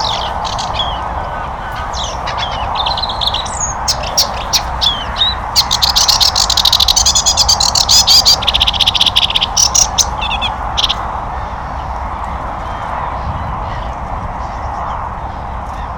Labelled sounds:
Sedge Warbler (Acrocephalus schoenobaenus)
- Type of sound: song